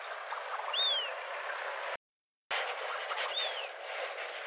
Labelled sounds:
Black-faced Sandgrouse (Pterocles decoratus)
- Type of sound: flight call
- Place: Babati, Manyara Region, Tanzania
- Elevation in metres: 1200
- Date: 2018-06-14 11:00